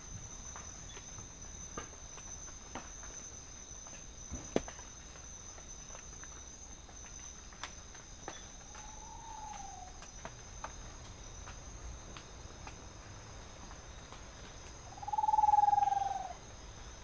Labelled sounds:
Choco Screech Owl (Megascops centralis)